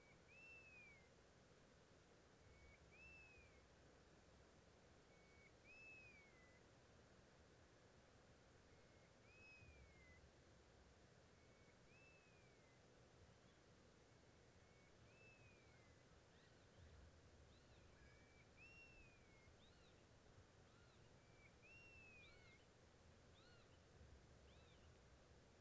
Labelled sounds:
European Golden Plover (Pluvialis apricaria)